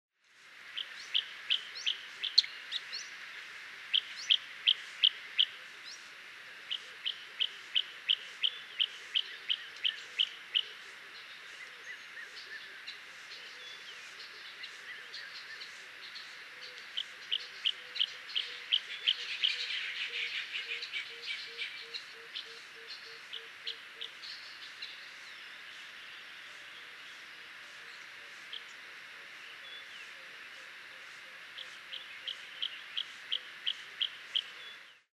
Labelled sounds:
Brown-headed Apalis (Apalis alticola)